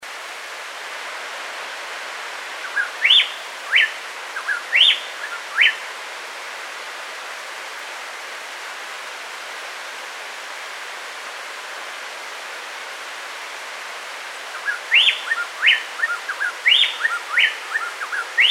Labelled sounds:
Plain-tailed Wren (Pheugopedius euophrys)
- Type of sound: song
- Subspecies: atriceps
- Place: Huancabamba, Piura, Peru
- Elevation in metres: 2800
- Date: 2014-06-14 09:30